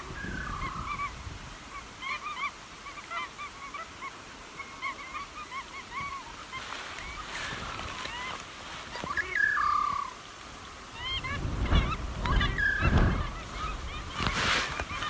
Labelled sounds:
Hooded Grebe (Podiceps gallardoi)